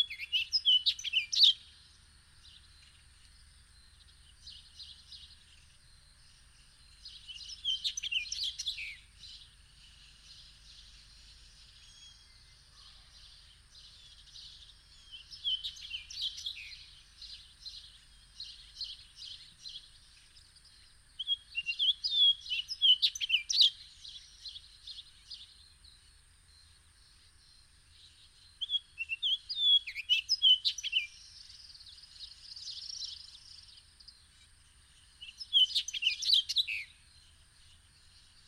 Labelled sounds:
Orchard Oriole (Icterus spurius)
- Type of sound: song